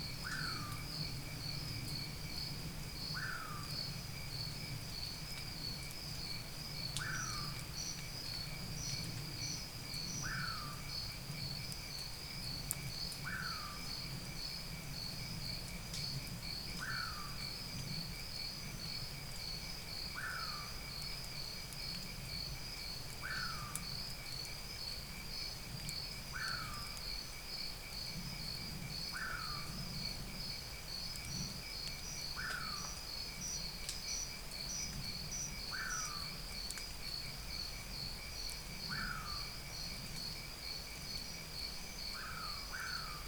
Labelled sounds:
Ocellated Poorwill (Nyctiphrynus ocellatus)
- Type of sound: song